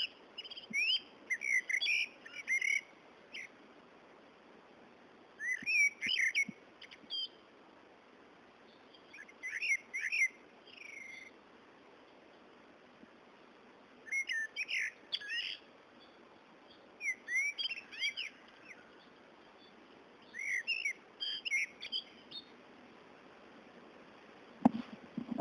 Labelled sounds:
Common Blackbird (Turdus merula)
- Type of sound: song